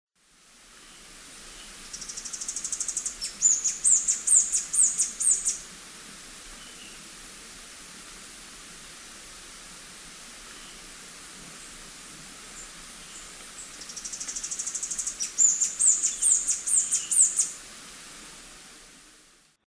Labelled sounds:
Empress Brilliant (Heliodoxa imperatrix)
- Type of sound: song
- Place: Esmeraldas: San Vicente Alto, Cordillera de Lachas, Cotacachi-Cayapas Ecological Reserve, Ecuador
- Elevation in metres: 1750